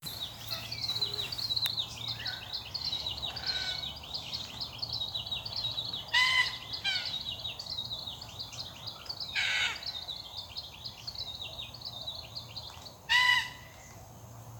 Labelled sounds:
Green-backed Gerygone (Gerygone chloronota)
- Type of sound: song
- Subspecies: chloronota
- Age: adult
- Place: Moth Block (Casuarina Coastal Reserve Land Care Group) (near Tiwi), Darwin Municipality, Northern Territory, Australia
- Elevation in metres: 10
- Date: 2021-11-17 07:41